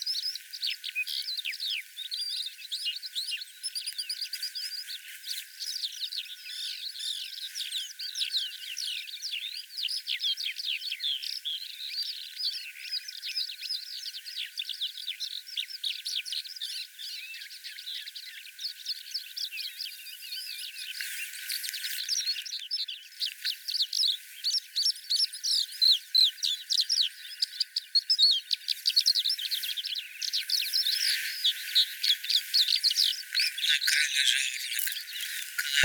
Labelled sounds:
White-winged Lark (Alauda leucoptera)
- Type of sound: song